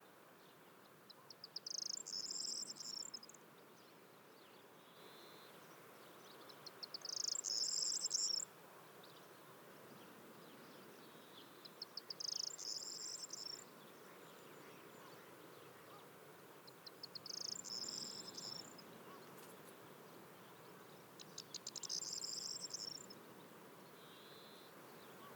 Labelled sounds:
Corn Bunting (Emberiza calandra)
- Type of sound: song
- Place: Piombino, Provincia di Livorno, Toscana, Italy
- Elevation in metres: 0
- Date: 2017-03-19 09:00